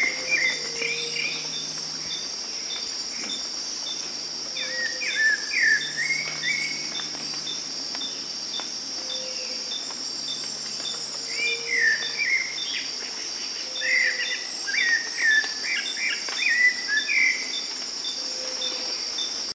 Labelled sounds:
Pale-breasted Thrush (Turdus leucomelas)
- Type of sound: song